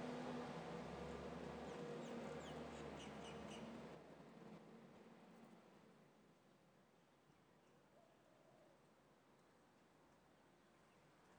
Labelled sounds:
Common Myna (Acridotheres tristis)
- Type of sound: song